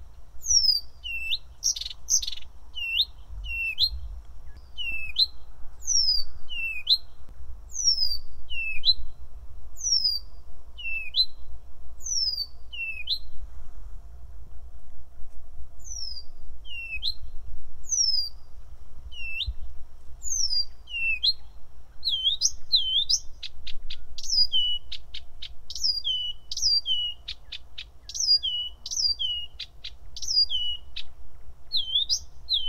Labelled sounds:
Blyth's Reed Warbler (Acrocephalus dumetorum)